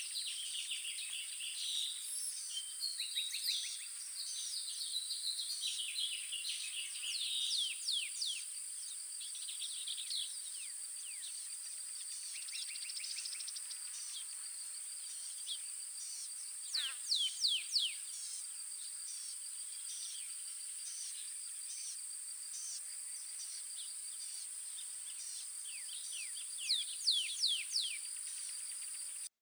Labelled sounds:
Canyon Towhee (Melozone fusca)
- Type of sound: song
- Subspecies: mesoleuca
- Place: San Bernardino National Wildlife Refuge, Cochise County, Arizona, United States
- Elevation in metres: 1100
- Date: 2011-07-25 08:59